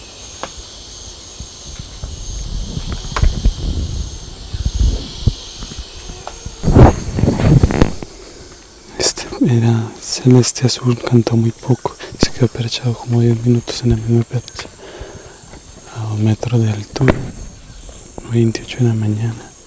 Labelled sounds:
Long-billed Hermit (Phaethornis longirostris)
- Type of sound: song